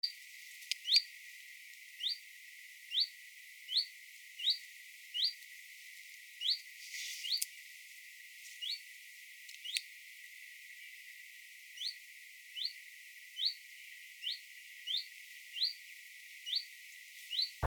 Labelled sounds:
Common Chiffchaff (Phylloscopus collybita)
- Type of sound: call
- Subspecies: abietinus
- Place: Cheboksary, gorod Cheboksary, Республика Чувашская - Чувашия, Russian Federation
- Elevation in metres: 190
- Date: 2016-10-05 09:30